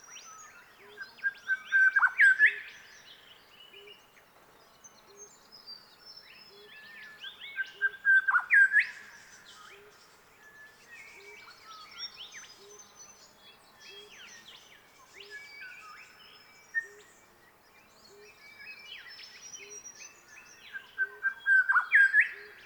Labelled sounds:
Grey Shrikethrush (Colluricincla harmonica)
- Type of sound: call